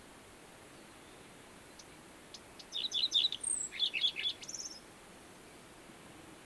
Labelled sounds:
Common Redstart (Phoenicurus phoenicurus)
- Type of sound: song
- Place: Dubrava, Brescki rajon, Brest Region, Belarus
- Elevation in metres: 160
- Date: 2022-04-15 06:33